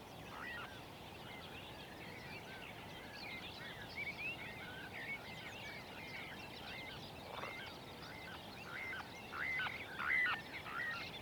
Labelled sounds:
Little Ringed Plover (Charadrius dubius)